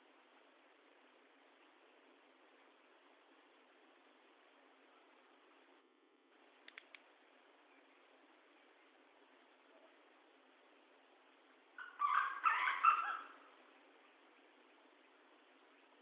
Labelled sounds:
Grey Junglefowl (Gallus sonneratii)
- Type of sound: call